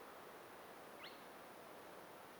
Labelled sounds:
Spotted Crake (Porzana porzana)
- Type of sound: nocturnal flight call
- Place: Merville-Franceville-Plage, Calvados, Normandie, France
- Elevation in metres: 10
- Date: 2020-05-07 01:30